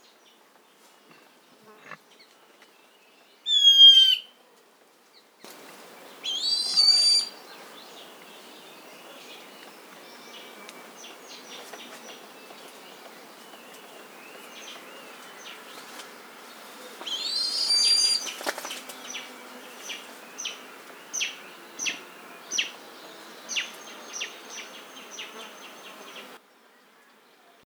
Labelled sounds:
White-throated Laughingthrush (Pterorhinus albogularis)
- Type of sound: call